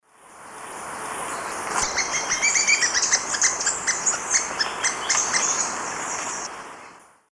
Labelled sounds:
Plumbeous-crowned Tyrannulet (Phyllomyias plumbeiceps)
- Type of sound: call
- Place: Napo: Volcán Sumaco, Ecuador
- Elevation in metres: 1700
- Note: Moore et al. 2013: Bird Sounds of Ecuador DVD Partly in flight